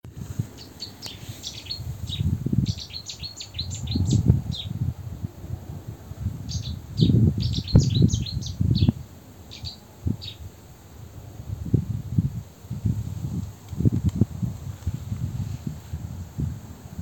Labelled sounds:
Cetti's Warbler (Cettia cetti)
- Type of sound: song
- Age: juvenile
- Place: Cuenca Alta del Manzanares (near Manzanares el Real), Madrid, Comunidad de Madrid, Spain
- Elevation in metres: 850
- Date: 2020-08-12 10:47
- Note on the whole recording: Juvenil ensayando el canto. Grabado de zona de campiña